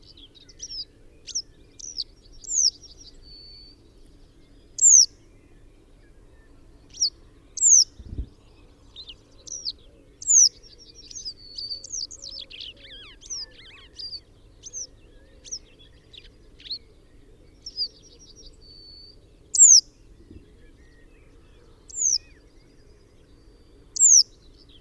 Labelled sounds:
Western Yellow Wagtail (Motacilla flava)